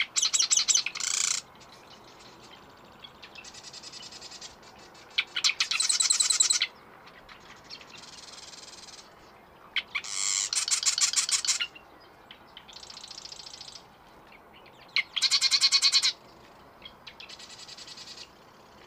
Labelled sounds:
Marsh Wren (Cistothorus palustris)